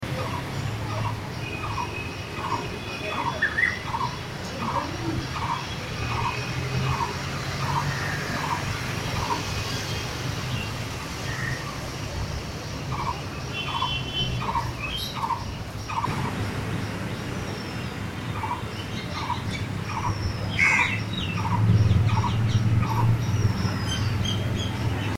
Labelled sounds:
Blue-throated Barbet (Psilopogon asiaticus)
- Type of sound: call
- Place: NDDM Ward No - 26 (near Kolkata), Kolkata, West Bengal, India
- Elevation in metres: 10
- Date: 2018-05-23 15:11